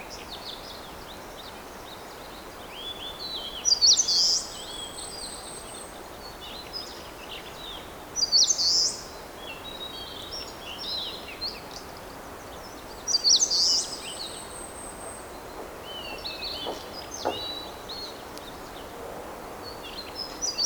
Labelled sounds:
Eastern Crowned Warbler (Phylloscopus coronatus)
- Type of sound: call